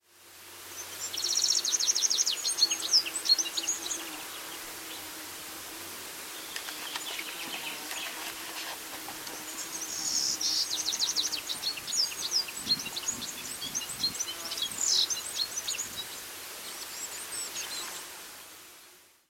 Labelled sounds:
Citril Finch (Carduelis citrinella)
- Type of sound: song
- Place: L'Alpette, massif de la Grande Chartreuse, France
- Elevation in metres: 1600
- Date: 2001-06-20